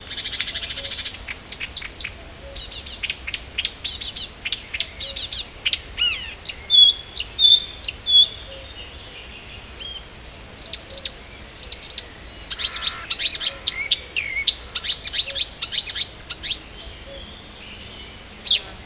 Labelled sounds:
Marsh Warbler (Acrocephalus palustris)
- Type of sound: song
- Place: San Benedetto po (near Portiolo), Provincia di Mantova, Lombardia, Italy
- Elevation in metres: 20
- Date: 2020-05-23 09:00